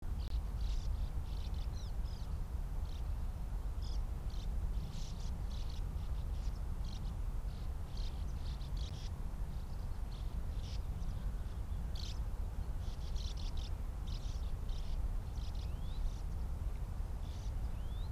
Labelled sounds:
Sand Martin (Riparia riparia)
- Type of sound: flight call
- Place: Oder-Spree (near Spreenhagen), Brandenburg, Germany
- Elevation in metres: 40
- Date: 2014-08-10 06:40